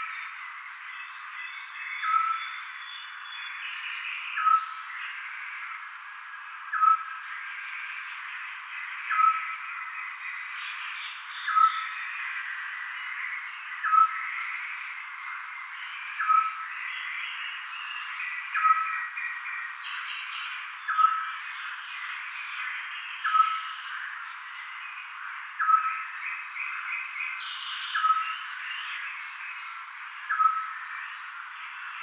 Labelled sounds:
Eurasian Scops Owl (Otus scops)
- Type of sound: song